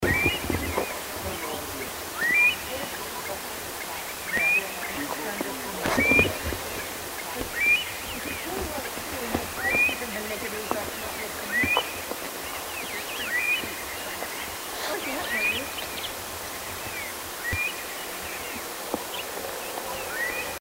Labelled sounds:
Himalayan Monal (Lophophorus impejanus)
- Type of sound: song
- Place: Road to Chele La, Bhutan
- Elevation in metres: 3800
- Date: 2012-11-04 09:00
- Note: Distant bird down slope from the pass in an area of open woodland where we'd seen three females and a male earlier in the morning